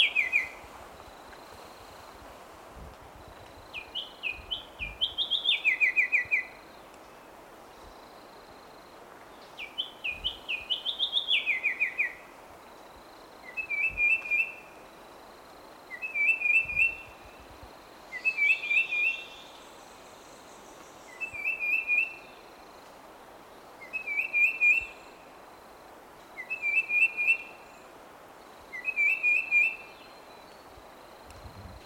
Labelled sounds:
Mountain Mouse-warbler (Origma robusta)
- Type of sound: song